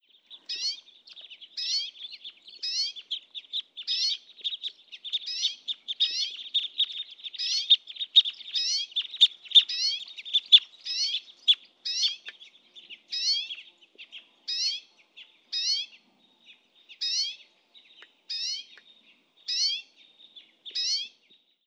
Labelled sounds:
Parrot Crossbill (Loxia pytyopsittacus)
- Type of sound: call, flight call
- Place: Styggrubba, Vilhelmina Municipality, Västerbottens län, Sweden
- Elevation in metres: 550
- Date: 2022-06-09 10:00